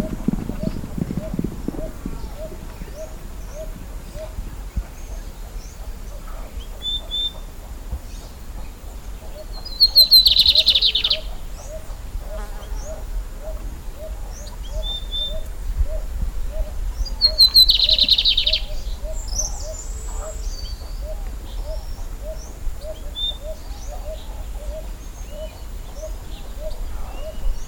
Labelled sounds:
Lined Seedeater (Sporophila lineola)
- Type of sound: song